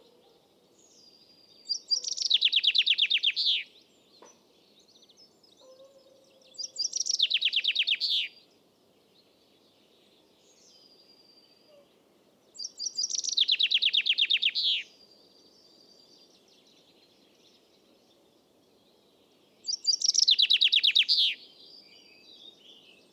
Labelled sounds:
Common Chaffinch (Fringilla coelebs)
- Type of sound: song